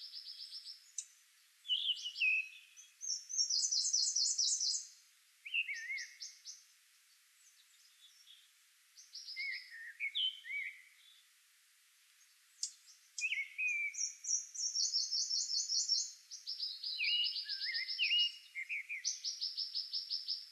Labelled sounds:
Chinese Thrush (Turdus mupinensis)
- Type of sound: song